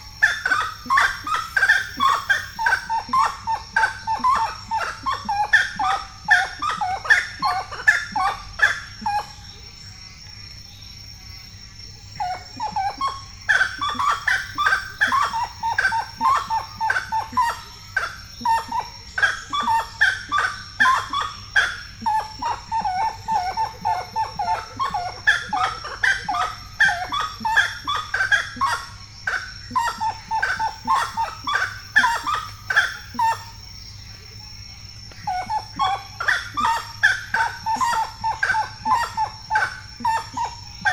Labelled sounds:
Grey-cowled Wood Rail (Aramides cajaneus)
- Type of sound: song